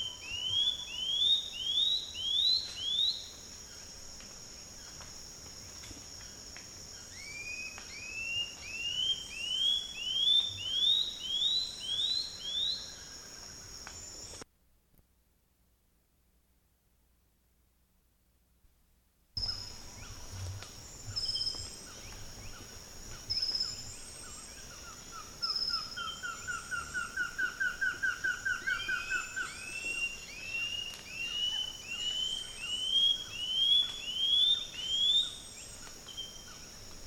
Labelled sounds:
Common Scale-backed Antbird (Willisornis poecilinotus)